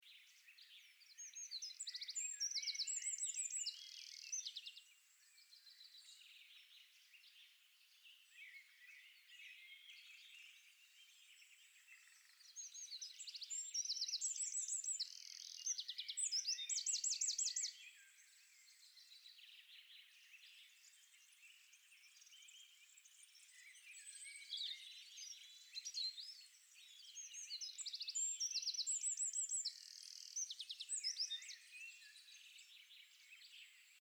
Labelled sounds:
Eurasian Wren (Troglodytes troglodytes)
- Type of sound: song
- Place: Tierras Altas (near San Pedro Manrique), Soria, Castile and León, Spain
- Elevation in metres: 1100
- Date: 2014-05-21 07:00
- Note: Recorded in a wooded valley. Thanks!